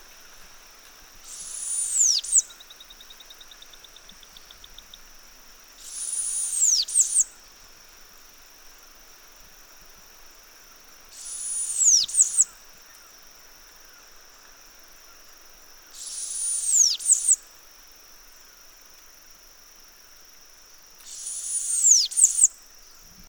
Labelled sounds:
Bananaquit (Coereba flaveola)
- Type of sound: song